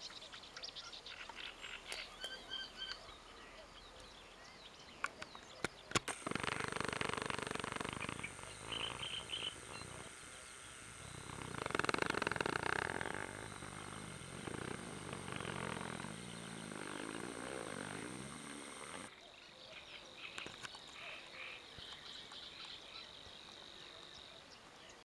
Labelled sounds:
Great Reed Warbler (Acrocephalus arundinaceus)
- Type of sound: song